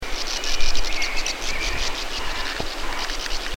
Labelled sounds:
Sand Martin (Riparia riparia)
- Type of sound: flight call
- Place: 3 km south of Fishing Lake, SK, Canada
- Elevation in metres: 3
- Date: 2013-06-16 15:33
- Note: poor recording